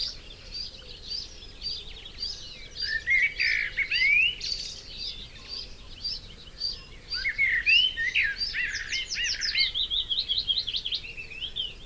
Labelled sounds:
Willow Warbler (Phylloscopus trochilus)